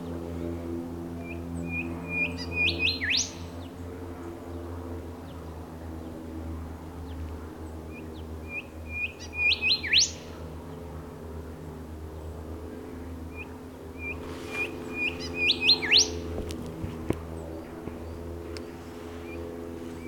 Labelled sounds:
Crested Shriketit (Falcunculus frontatus)
- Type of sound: call
- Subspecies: frontatus
- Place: Cranbourne South, Victoria, Australia
- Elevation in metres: 80
- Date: 2015-07-11 14:30
- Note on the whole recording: The whistler overpowers this cut like other ambient noise but listen for the sound of bark peeling and the soft 'chucks'. the bird was feeding in peely barky trees. (I have photos)